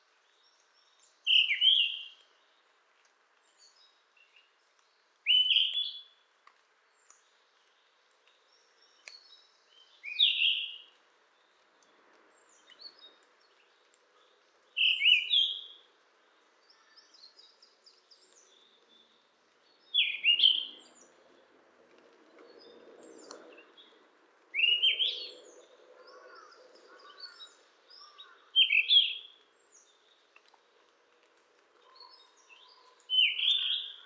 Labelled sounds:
Yellow-rumped Flycatcher (Ficedula zanthopygia)
- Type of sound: song
- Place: nr Xiaolongmen Nat Forest Park, Beijing, Beijing Shi, China
- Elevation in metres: 1100
- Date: 2010-06-12 07:00
- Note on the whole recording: Open-canopy deciduous broadleaf woodland. NR, 12dB HP 1kHz